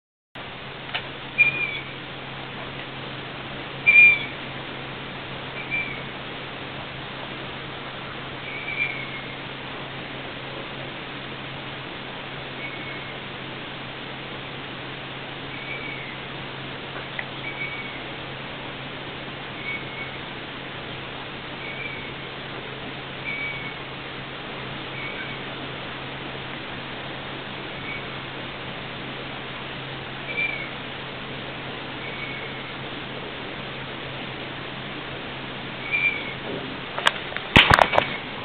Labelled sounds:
Long-eared Owl (Asio otus)
- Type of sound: call
- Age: juvenile
- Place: Ljubljana, Slovenia
- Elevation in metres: 300
- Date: 2012-06-15 00:30
- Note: This bird is active during the night. It starts calling as soon it gets darker and doesn't stop until dawn. I have never heard this before, it seems there are more of them and looks like they are 'talking' to eachother during the whole night. Any help will be appreciated!